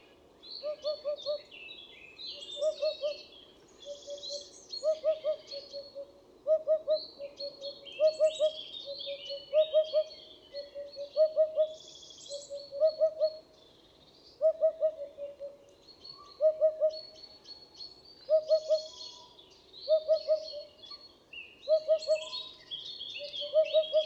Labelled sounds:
Eurasian Hoopoe (Upupa epops)